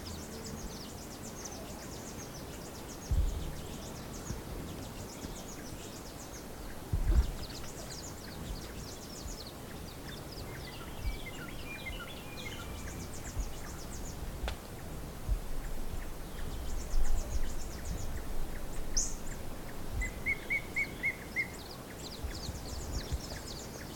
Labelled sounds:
Smoky Bush Tyrant (Myiotheretes fumigatus)